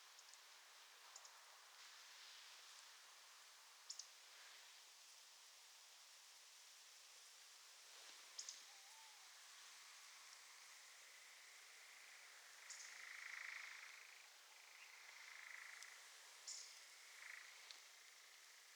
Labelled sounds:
Eurasian Woodcock (Scolopax rusticola)
- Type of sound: flight call, high-pitched call, rodding, song
- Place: Rochefort-en-Yvelines, Yvelines, Île-de-France, France
- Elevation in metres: 110
- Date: 2020-05-16 21:00